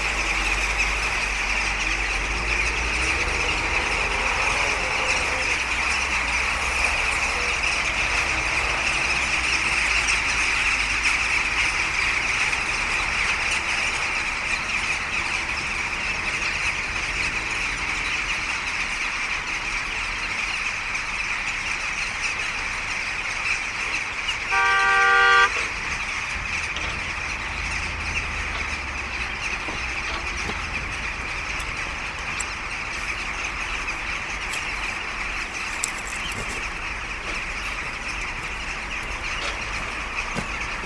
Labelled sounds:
Western Jackdaw (Coloeus monedula)
- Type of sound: flight call